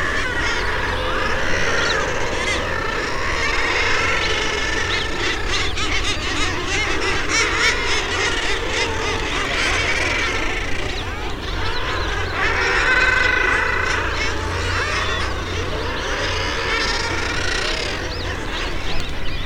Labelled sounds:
Common Murre (Uria aalge)
- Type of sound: call